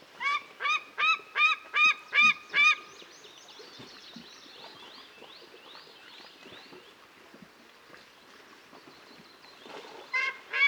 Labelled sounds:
White-tailed Eagle (Haliaeetus albicilla)